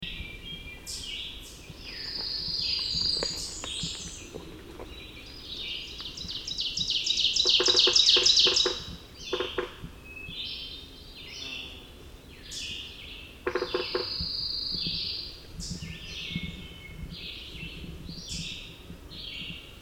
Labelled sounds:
Pine Warbler (Setophaga pinus)
- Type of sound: song
- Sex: male
- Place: Caroline (near Brooktondale), Tompkins County, New York, United States
- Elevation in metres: 460
- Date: 2018-06-17 07:30